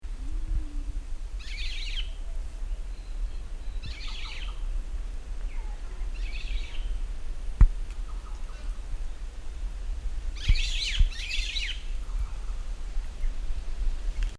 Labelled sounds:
White-bellied Cuckooshrike (Coracina papuensis)
- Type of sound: alarm?
- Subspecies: oriomo
- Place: Lakefield National Park, QLD, Australia
- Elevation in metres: 30